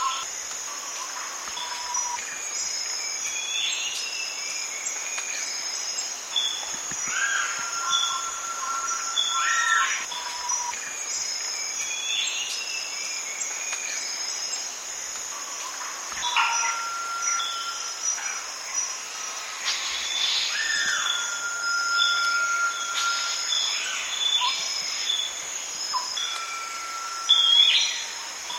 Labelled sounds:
Blue-banded Pitta (Erythropitta arquata)
- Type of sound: song